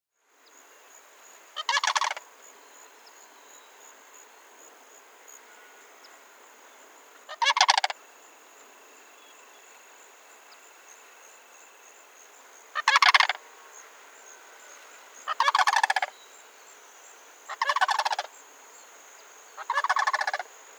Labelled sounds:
Sandhill Crane (Antigone canadensis)
- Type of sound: call
- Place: River Lakes Conservation Area near Viera, Brevard Co, Florida, United States
- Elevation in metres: 0
- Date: 2013-12-30 09:58
- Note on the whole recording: pair alone together, both call, ranch grassland